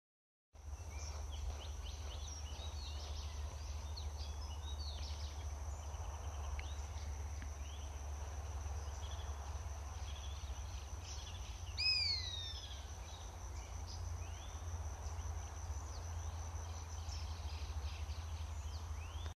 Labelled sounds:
Grey Hawk (Buteo plagiatus)
- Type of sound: call
- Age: adult
- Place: Barra de Navidad, Cihuatlán, Jalisco, Mexico
- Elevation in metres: 10
- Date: 2020-04-30 09:30